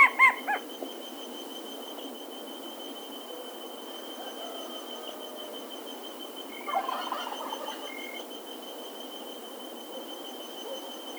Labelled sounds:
Koepcke's Screech Owl (Megascops koepckeae)
- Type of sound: song